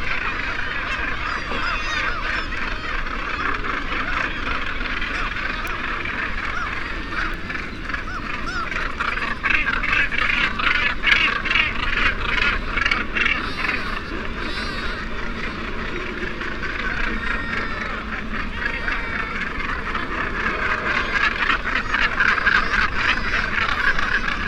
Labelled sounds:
Northern Gannet (Morus bassanus)